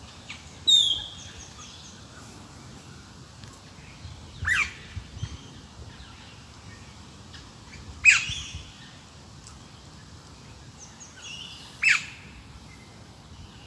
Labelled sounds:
Australasian Figbird (Sphecotheres vieilloti)
- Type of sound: song
- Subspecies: vieilloti
- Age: adult
- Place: Aspley, Brisbane City, Queensland, Australia
- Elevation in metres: 30
- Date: 2020-08-05 12:31
- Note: single bird vocalising